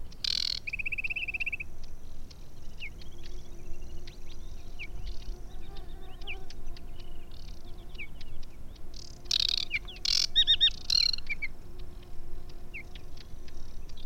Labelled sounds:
Aquatic Warbler (Acrocephalus paludicola)
- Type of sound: song